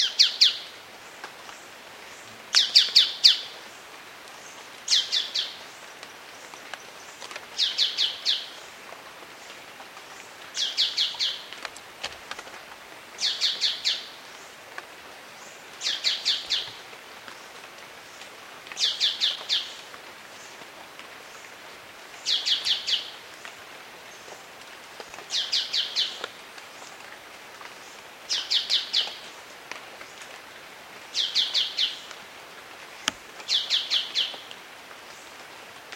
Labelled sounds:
Choco Tapaculo (Scytalopus chocoensis)
- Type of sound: song?
- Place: Barbacoas, RN El Pangan, Narino, Colombia
- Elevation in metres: 1000
- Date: 2004-08-17 9:35
- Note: Hembra?? Se asomo despues del playback, pero no canto